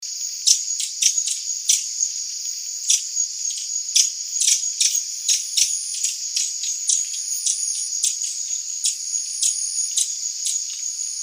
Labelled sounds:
Emperor Fairywren (Malurus cyanocephalus)
- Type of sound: call
- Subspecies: mysorensis
- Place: Biak Island, Indonesia
- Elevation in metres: 30
- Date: 2009-07-20